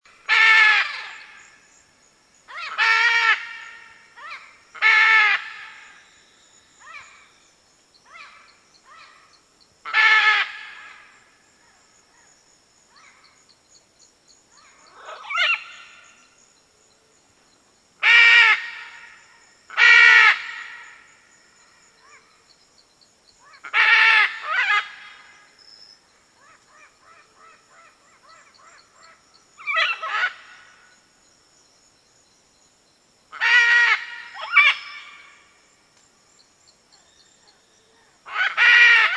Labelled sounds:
Red-and-green Macaw (Ara chloropterus)
- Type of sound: Calls of a pair
- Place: Serra da Capivara National Park, state of Piauí, Brazil
- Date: 2010-04-22 17:50